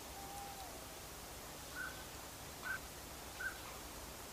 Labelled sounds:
Northern Pintail (Anas acuta)
- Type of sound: nocturnal flight call
- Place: Pléhédel, Côtes-d'Armor, Bretagne, France
- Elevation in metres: 90
- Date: 2021-04-13 03:30